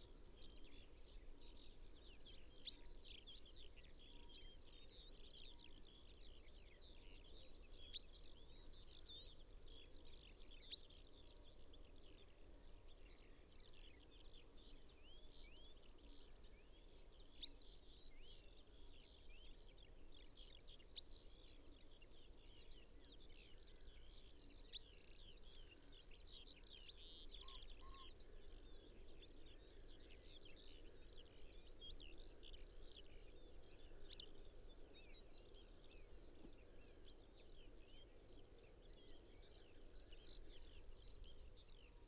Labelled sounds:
Western Yellow Wagtail (Motacilla flava)